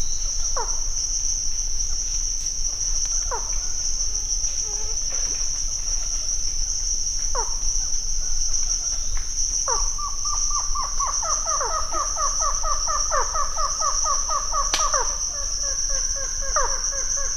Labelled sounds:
Cryptic Forest Falcon (Micrastur mintoni)